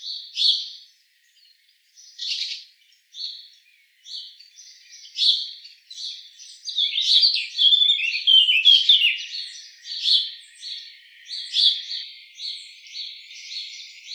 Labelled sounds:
Eurasian Blackcap (Sylvia atricapilla)
- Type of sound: song